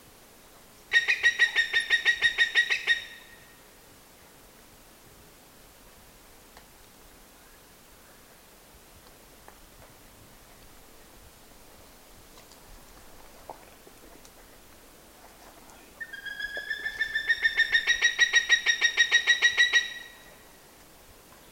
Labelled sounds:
Crowned Eagle (Stephanoaetus coronatus)
- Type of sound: call
- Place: Dibililo camp, daily trips from camp, Mafwemiro forest, Mpwapwa, Dodoma Region, Tanzania
- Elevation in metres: 2040
- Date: 2019-06-03 16:05